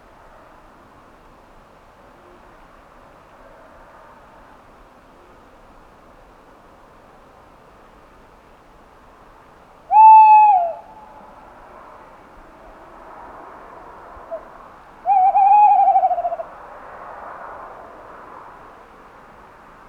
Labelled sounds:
Tawny Owl (Strix aluco)
- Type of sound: song